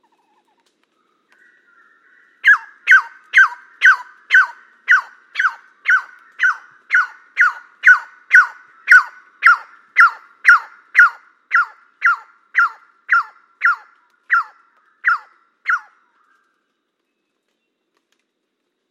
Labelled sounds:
Chestnut Wood Quail (Odontophorus hyperythrus)
- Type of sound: song
- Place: Otun Quimbaya, Colombia
- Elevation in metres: 2000
- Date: 2017-01-14 07:00